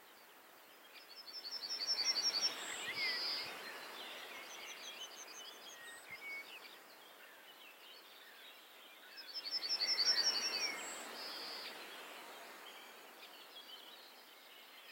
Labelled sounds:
Eurasian Skylark (Alauda arvensis)
- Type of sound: song